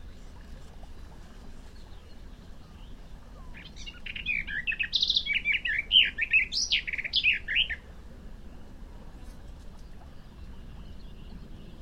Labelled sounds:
Garden Warbler (Sylvia borin)
- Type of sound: song